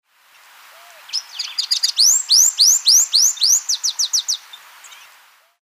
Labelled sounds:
Chaco Sparrow (Rhynchospiza strigiceps)
- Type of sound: song
- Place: La Cumbre, El Pungo, Cordoba, Argentina